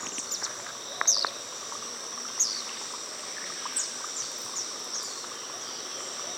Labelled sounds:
Band-rumped Swift (Chaetura spinicaudus)
- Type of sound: flight call
- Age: adult
- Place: Regina, Piste Mataroni, French Guiana
- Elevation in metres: 60
- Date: 2022-11-13 12:00
- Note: Come and drink at a pond